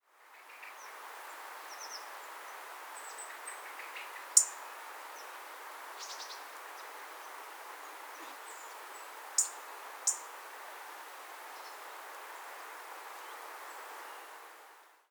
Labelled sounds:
European Robin (Erithacus rubecula)
- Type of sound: call
- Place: Gemeinde Schlins (near Schlins), Feldkirch, Vorarlberg, Austria
- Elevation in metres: 500
- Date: 2021-08-08 09:30